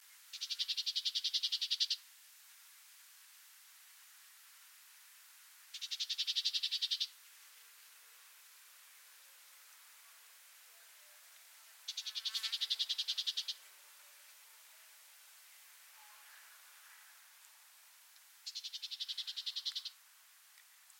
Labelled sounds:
Black-tailed Gnatcatcher (Polioptila melanura)
- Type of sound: song
- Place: Lake Havasu, Mohave County, Arizona, United States
- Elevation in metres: 140
- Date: 2013-01-23 12:30
- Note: Same bird as XC119770; regular song given after a bout of more complex vocalizations